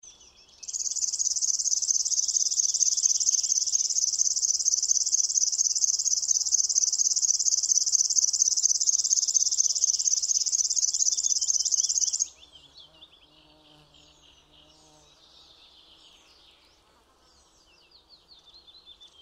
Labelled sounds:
River Warbler (Locustella fluviatilis)
- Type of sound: song
- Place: Engures pagasts, Engure Municipality, Latvia
- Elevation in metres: 0
- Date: 2020-06-19 07:00